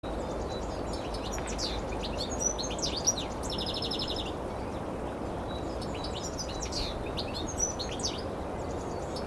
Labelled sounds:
European Goldfinch (Carduelis carduelis)
- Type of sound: call, song
- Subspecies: volgensis
- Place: Cheboksary, gorod Cheboksary, Chuvashia, Russian Federation
- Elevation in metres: 150
- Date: 2016-04-09 12:30
- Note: a young first year